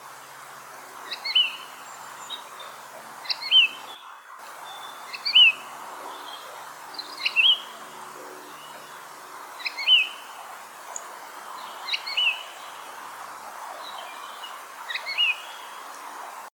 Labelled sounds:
Woodlark (Lullula arborea)
- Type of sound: flight call
- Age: adult
- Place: Arrondissement d'Aix-en-Provence (near Le Puy-Sainte-Réparade), Bouches-du-Rhône, Provence-Alpes-Côte d'Azur, France
- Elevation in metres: 200
- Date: 2022-03-08 09:30